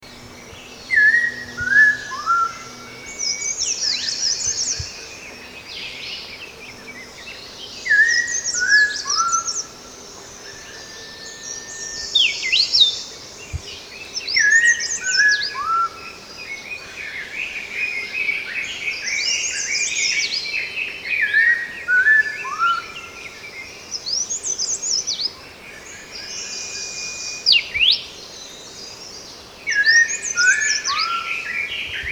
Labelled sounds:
Spotted Laughingthrush (Ianthocincla ocellata)
- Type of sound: song
- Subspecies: artemisiae
- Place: Longcanggou, Yingjing, Sichuan, China
- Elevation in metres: 1800
- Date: 2013-05-27 07:56
- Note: Although not seen, these vocalisations elicited the response of Spotted Laughtingthush on XC158561, which was seen, so I assume this recording is also of Spotted Laughingthrush [This taxon is quite different to Himalayan birds and quite possibly a separate species]